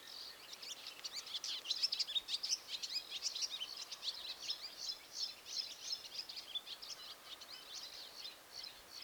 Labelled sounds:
Barn Swallow (Hirundo rustica)
- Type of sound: call
- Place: Riyadh, Ar-Riyad, Riyadh Province, Saudi Arabia
- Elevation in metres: 500
- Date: 2021-05-07 06:30